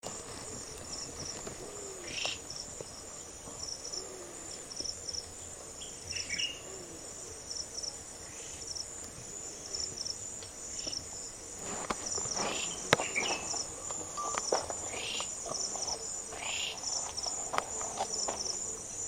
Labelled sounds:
Plain Greenbul (Eurillas curvirostris)
- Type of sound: call
- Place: Stingless Bee Road, Odumase Abrafo, Twifo, Central, Ghana
- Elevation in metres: 140
- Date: 2018-03-21 16:00